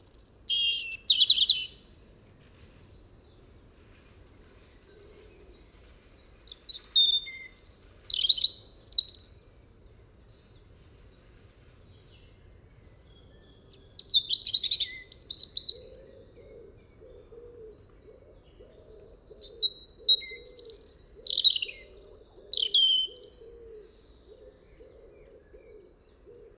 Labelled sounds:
European Robin (Erithacus rubecula)
- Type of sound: song